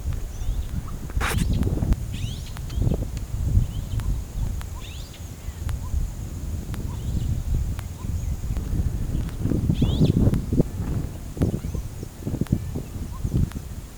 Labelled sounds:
Large Cuckooshrike (Coracina macei)
- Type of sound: call
- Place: Booluvampatti, Coimbatore, Tamil Nadu, India
- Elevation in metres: 480
- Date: 2015-07-18 17:30